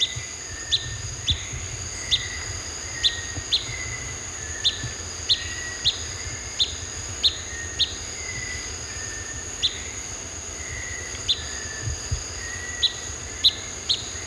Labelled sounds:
White-throated Pewee (Contopus albogularis)
- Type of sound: call
- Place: Brownsberg, Suriname